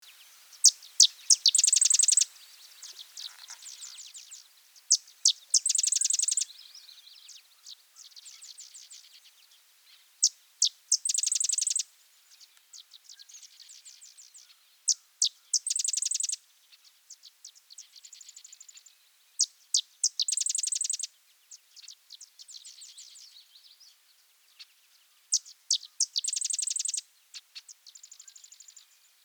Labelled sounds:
Sedge Wren (Cistothorus stellaris)
- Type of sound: song
- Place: Glacial Lakes State Park, Pope County, Minnesota, United States
- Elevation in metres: 380
- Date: 2018-07-24 05:55
- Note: Individual C singing from tallgrass prairie before sunrise